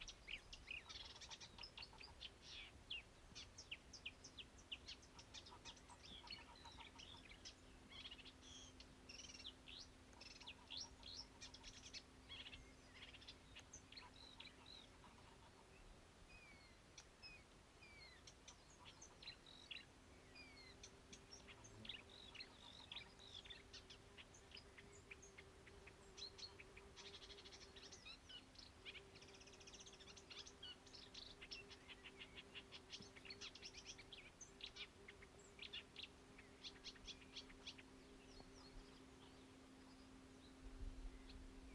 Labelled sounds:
Marsh Warbler (Acrocephalus palustris)
- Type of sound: song